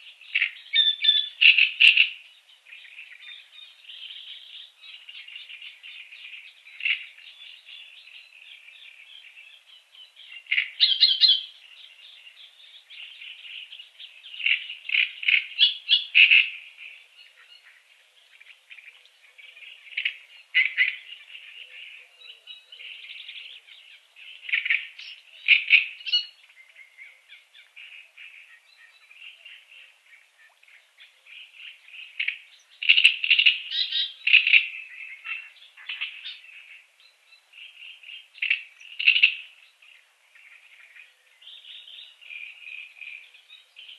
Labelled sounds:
Great Reed Warbler (Acrocephalus arundinaceus)